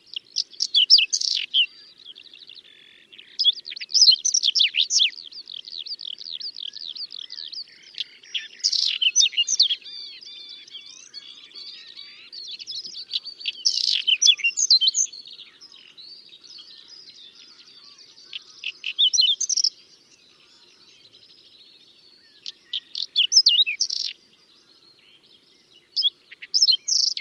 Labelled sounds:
Whinchat (Saxicola rubetra)
- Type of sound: song